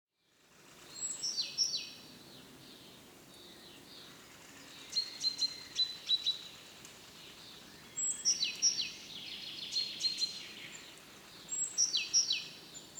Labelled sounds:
Great Tit (Parus major)
- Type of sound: alarm call
- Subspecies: intermedius
- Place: Darkesh, Maneh Va Samalqan, North Khorasan Province, Iran
- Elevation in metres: 1600
- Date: 2022-04-29 19:20